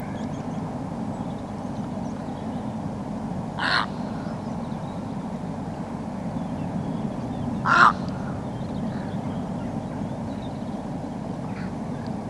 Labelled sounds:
Little Egret (Egretta garzetta)
- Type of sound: flight call
- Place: Ireland (near Ballyvoge), Cork, County Cork, Ireland
- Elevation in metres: 50
- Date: 2021-08-08 07:30